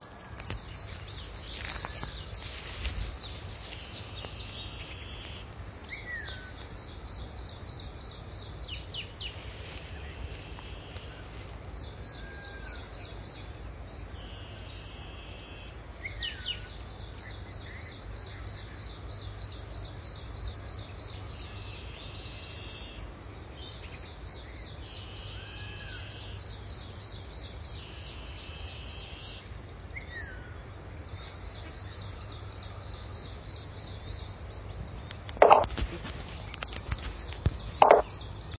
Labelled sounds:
Common Iora (Aegithina tiphia)
- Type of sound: call
- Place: Hyderabad, Medak, Telangana, India
- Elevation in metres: 550
- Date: 2016-07-17 16:45
- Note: A grating call followed by a whistle like call at 00:05, 00:15, 00:30